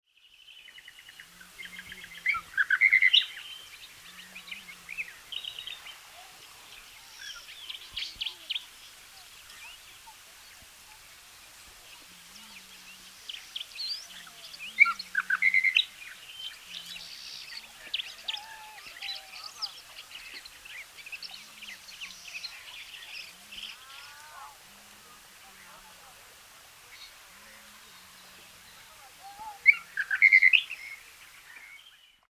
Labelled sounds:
Lesser Swamp Warbler (Acrocephalus gracilirostris)
- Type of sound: song
- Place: Chikuni, Bangweulu, Zambia
- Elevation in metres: 1200
- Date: 2020-07-23